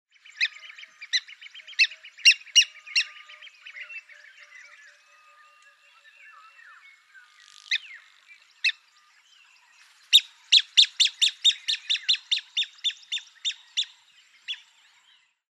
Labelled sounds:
Crowned Hornbill (Lophoceros alboterminatus)
- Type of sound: call
- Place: Punda Maria area, Kruger National Park, Limpopo, South Africa
- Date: 2013-02-06 17:00